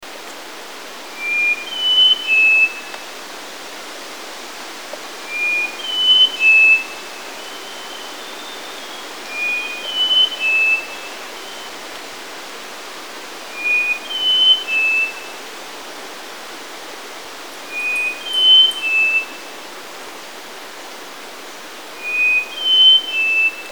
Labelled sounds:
Rusty Mouse-warbler (Origma murina)
- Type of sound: song
- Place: Waam, Wasur NP, Indonesia
- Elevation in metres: 11
- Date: 2019-08-27 10:25